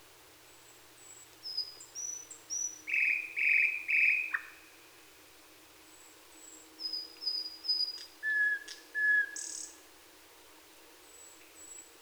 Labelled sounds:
Thrush Nightingale (Luscinia luscinia)
- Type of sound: song